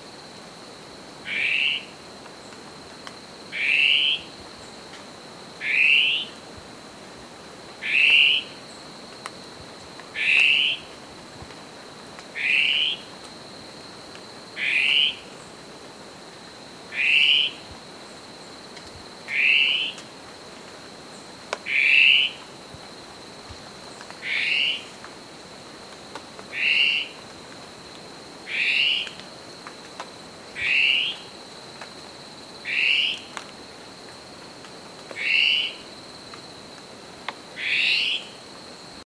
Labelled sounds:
Slaty-backed Nightingale-Thrush (Catharus fuscater)
- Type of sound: alarm call